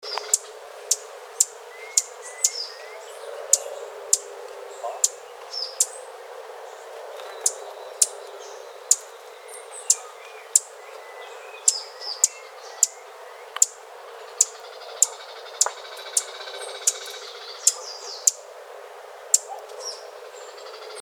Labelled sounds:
Bay-chested Warbling Finch (Castanozoster thoracicus)
- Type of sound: call
- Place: Campos do Jordão, São Paulo, Brazil
- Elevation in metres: 1500
- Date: 2012-01-03 08:00